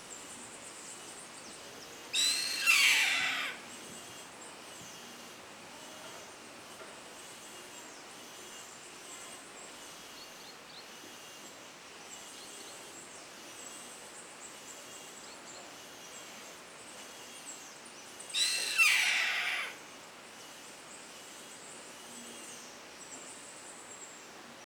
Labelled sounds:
Yellow-headed Caracara (Milvago chimachima)
- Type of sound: call